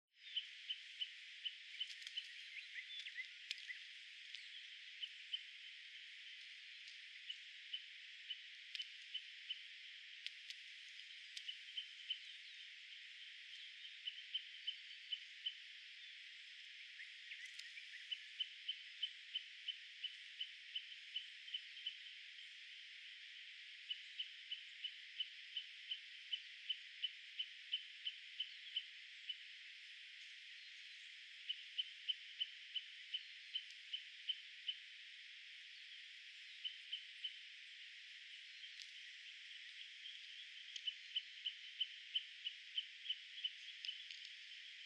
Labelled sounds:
Smoke-colored Pewee (Contopus fumigatus)
- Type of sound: song
- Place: Ibagué, Tolima, Colombia
- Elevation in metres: 2000
- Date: 2013-10-05 13:41